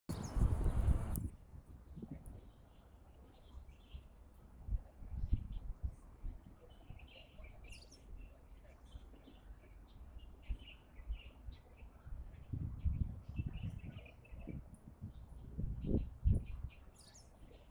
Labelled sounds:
White Wagtail (Motacilla alba)
- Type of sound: call, flight call
- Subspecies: leucopsis
- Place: Shanghai High School (ZhongXing Lake), China
- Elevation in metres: 10
- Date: 2018-04-08 12:30